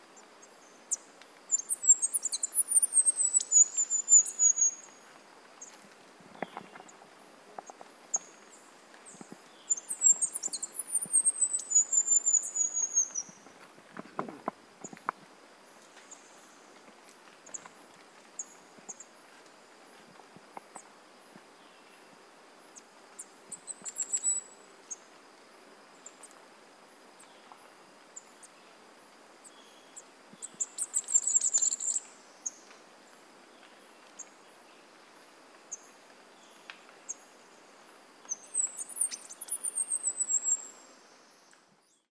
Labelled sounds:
Golden-eyed Flowerpiercer (Diglossa glauca)